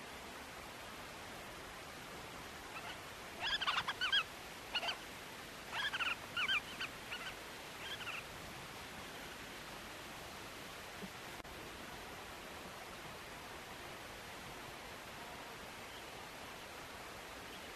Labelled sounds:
Collared Pratincole (Glareola pratincola)